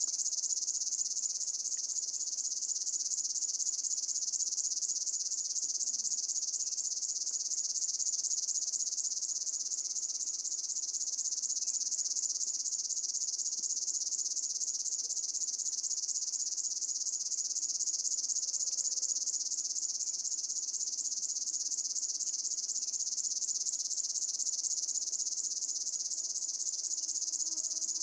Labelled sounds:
River Warbler (Locustella fluviatilis)
- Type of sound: song
- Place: Vestsidevegen 123, Søndre Land, Innlandet, Norway
- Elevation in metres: 170
- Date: 2023-06-20 23:40